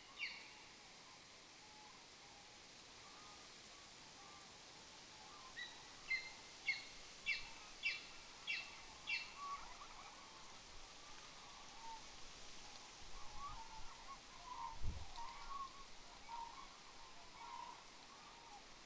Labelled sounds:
Greater Spotted Eagle (Clanga clanga)